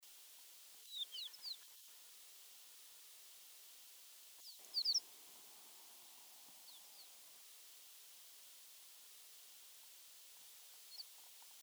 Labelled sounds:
Temminck's Lark (Eremophila bilopha)
- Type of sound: flight call, subsong
- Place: Hegra, AlUla, Al Madinah Province, Saudi Arabia
- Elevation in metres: 950
- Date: 2021-12-14 10:10